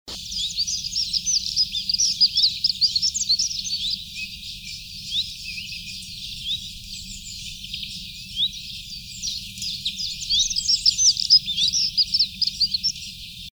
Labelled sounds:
Dunnock (Prunella modularis)
- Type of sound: song
- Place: Gedser, Danmarksgade, Denmark
- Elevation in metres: 8
- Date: 2017-05-23 05:30
- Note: Low frequency cut away due to noise using Audition